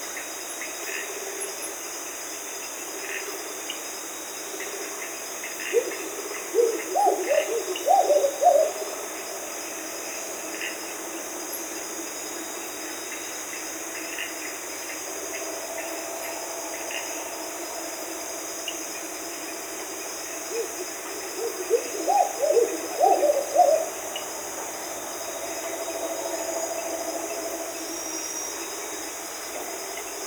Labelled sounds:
African Wood Owl (Strix woodfordii)